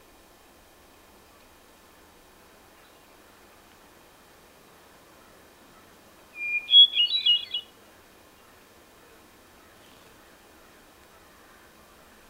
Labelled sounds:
Hermit Thrush (Catharus guttatus)
- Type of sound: song